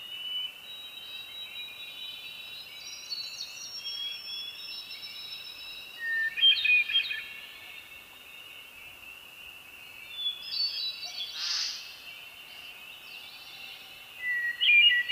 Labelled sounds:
Hermit Thrush (Catharus guttatus)
- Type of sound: song